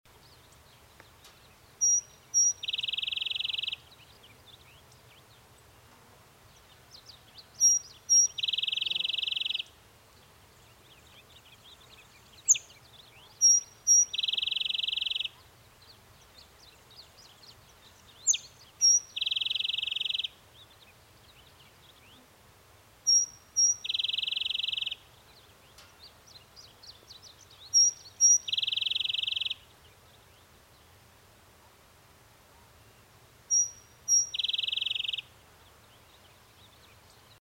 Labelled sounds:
Rufous-winged Sparrow (Peucaea carpalis)
- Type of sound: song
- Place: Buff-collared Nightjar Stakeout, Proctor Road, Pima County, Arizona, United States
- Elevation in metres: 1300
- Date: 2014-08-16 18:40